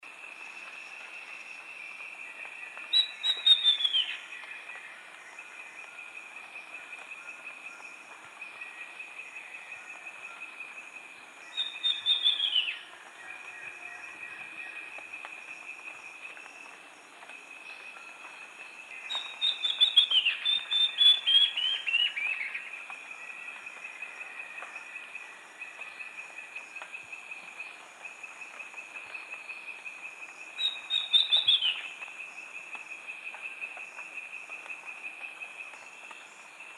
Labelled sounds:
Southern Chestnut-tailed Antbird (Sciaphylax hemimelaena)
- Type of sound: song
- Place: Rio Chandless, Parque Estadual Chandless, Manoel Urbano, Acre, Brazil
- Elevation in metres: 200
- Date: 2008-02-18 7:20
- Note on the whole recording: DCB 604-7